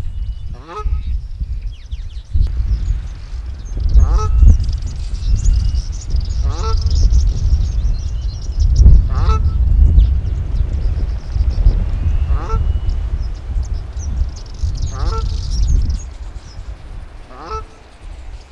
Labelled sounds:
South African Shelduck (Tadorna cana)
- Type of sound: call